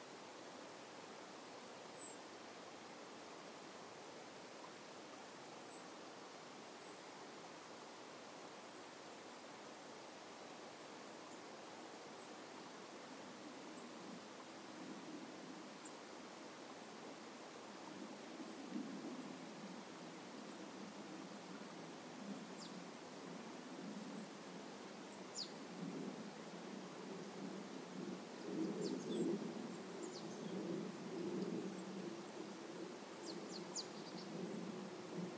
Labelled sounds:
Marsh Tit (Poecile palustris)
- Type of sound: call